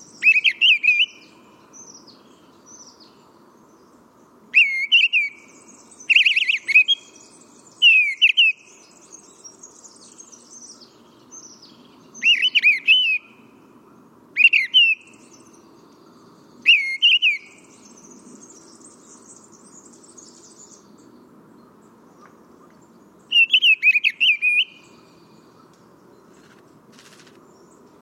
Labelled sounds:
Mistle Thrush (Turdus viscivorus)
- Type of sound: song